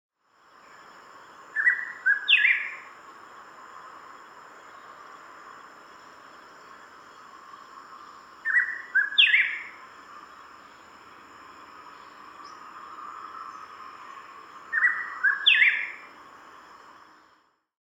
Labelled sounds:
Rosy Thrush-tanager (Rhodinocichla rosea)